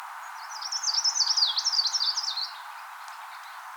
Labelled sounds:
Two-barred Warbler (Phylloscopus plumbeitarsus)
- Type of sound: song
- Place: Rechka Mishiha village at Baikal Ringing Station, Tankhoy, Irkutsk, Russian Federation
- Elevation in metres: 461
- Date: 2018-05-27 16:11